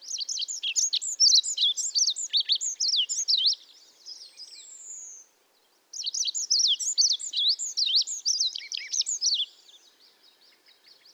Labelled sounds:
Olive-backed Pipit (Anthus hodgsoni)
- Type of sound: song